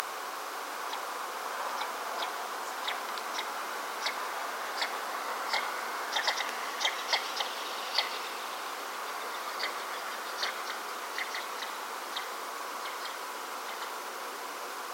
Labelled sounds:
Northern Shoveler (Spatula clypeata)
- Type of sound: nocturnal flight call
- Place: Bremerhaven, Bremen, Germany
- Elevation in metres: 10
- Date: 2022-04-28 04:00